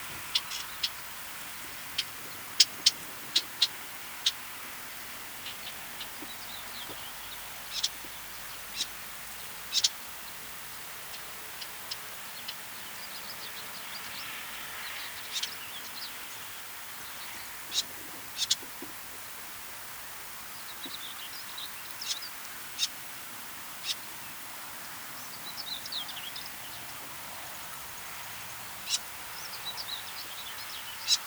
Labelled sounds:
Common Whitethroat (Curruca communis)
- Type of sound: begging call
- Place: Kandiküla, Tartu City, Tartu maakond, Estonia
- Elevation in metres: 60
- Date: 2020-07-05 05:00